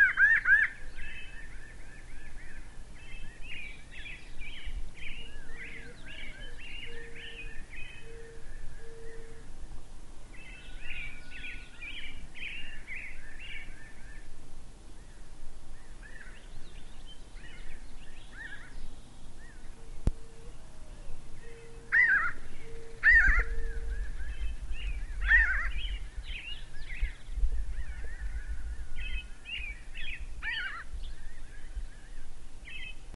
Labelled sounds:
Pinyon Jay (Gymnorhinus cyanocephalus)
- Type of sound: song